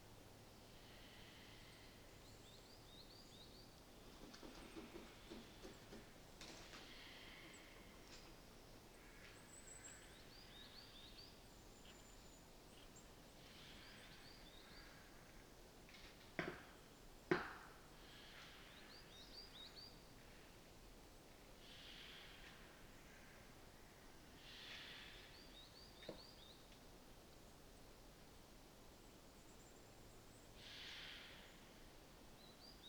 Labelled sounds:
Black Woodpecker (Dryocopus martius)